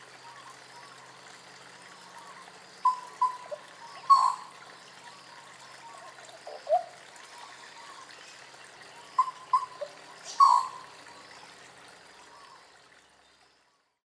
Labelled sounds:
Black Butcherbird (Melloria quoyi)
- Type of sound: song